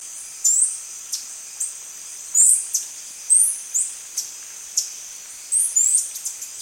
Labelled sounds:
Paradise Tanager (Tangara chilensis)
- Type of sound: call
- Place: Roura, Montagne des Chevaux, French Guiana
- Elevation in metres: 110
- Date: 2019-02-16 18:00